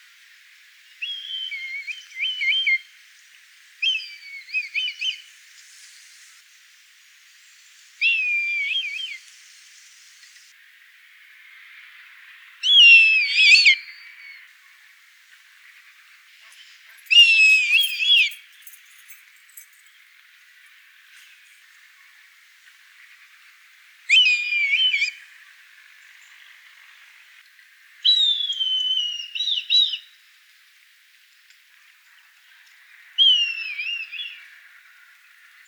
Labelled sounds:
Red Kite (Milvus milvus)
- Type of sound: flight call
- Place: Rocchette di Fazio, Grosseto, Italy
- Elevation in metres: 420
- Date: 2011-12-10 16:00